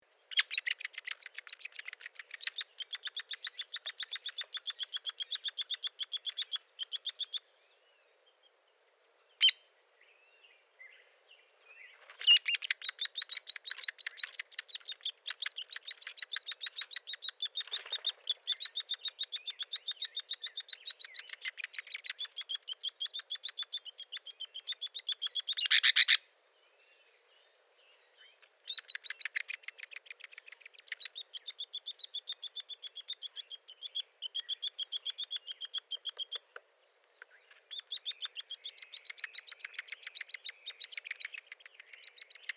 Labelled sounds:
Arizona Woodpecker (Leuconotopicus arizonae)
- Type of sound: begging call
- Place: Madera Canyon, Santa Cruz Co., Arizona, United States
- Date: 2009-06-03 06:00
- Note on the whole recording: calls from an older nestling